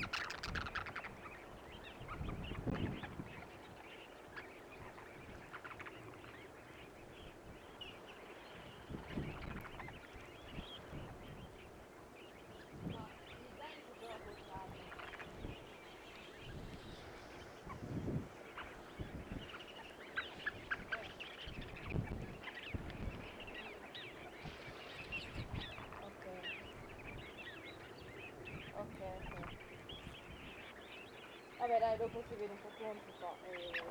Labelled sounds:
Dunlin (Calidris alpina)